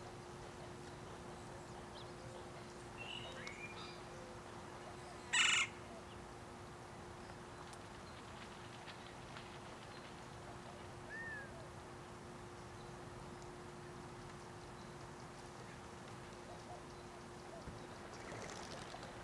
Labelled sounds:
Gila Woodpecker (Melanerpes uropygialis)